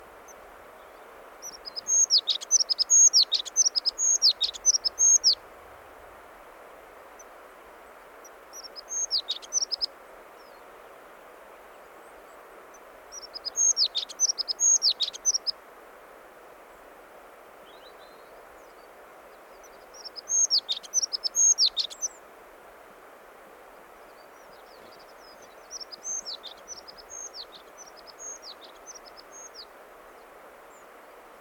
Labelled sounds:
European Crested Tit (Lophophanes cristatus)
- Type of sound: song
- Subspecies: scoticus
- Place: Abernethy Forest, Scotland, United Kingdom
- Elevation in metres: 430
- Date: 2021-03-21 10:30